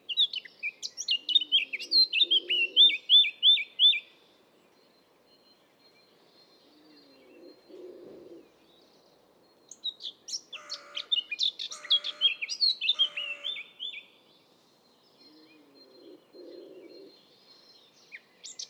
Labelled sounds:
Eurasian Blackcap (Sylvia atricapilla)
- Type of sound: song